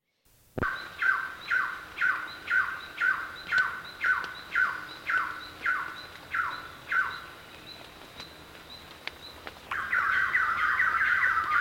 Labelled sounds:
Chestnut Wood Quail (Odontophorus hyperythrus)
- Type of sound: call, song
- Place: Reserva privada Yotoco, Yotoco, Valle del Cauca, Colombia
- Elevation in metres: 1400
- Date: 2003-02-11